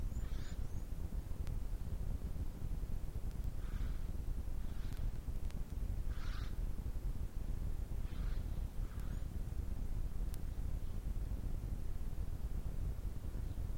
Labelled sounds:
Pied Crow (Corvus albus)
- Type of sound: call
- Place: Cresta Lodge Harare, Zimbabwe
- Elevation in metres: 1500
- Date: 2014-04-13 16:30